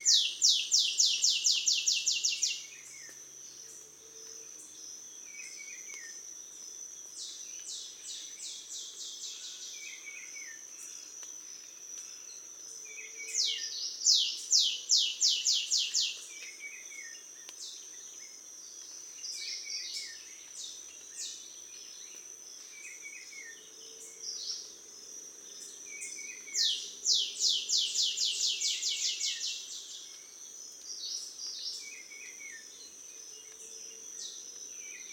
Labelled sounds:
Olive Sparrow (Arremonops rufivirgatus)
- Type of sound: song
- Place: Tolosita, Matías Romero Avendaño Municipality, Oaxaca, Mexico
- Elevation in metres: 60
- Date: 2013-07-19 21:00